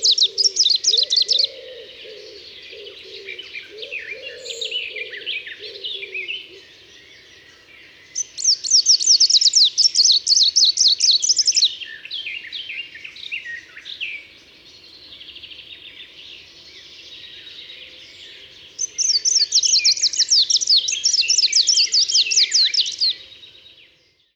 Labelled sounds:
Greenish Warbler (Phylloscopus trochiloides)
- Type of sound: song